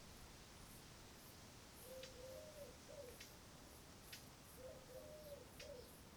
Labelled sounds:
Lesser Whitethroat (Curruca curruca)
- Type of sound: alarm call
- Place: Gmina Krzemieniewo (near Bojanice), leszczyński, Wielkopolskie, Poland
- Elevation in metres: 100
- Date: 2021-08-10 06:04
- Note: Small orchard at the edge of the village. Recorder Zoom H1n. No edit